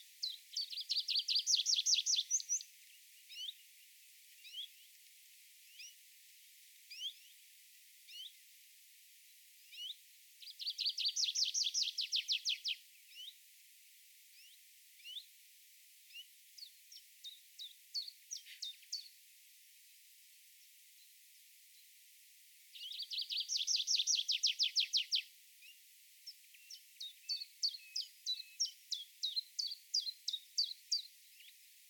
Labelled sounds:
Tree Pipit (Anthus trivialis)